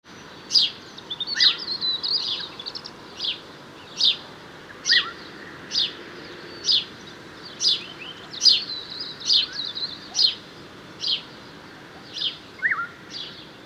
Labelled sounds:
Little Friarbird (Philemon citreogularis)
- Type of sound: call
- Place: Deniliquin, NSW, Australia
- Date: 2011-12-19 05:53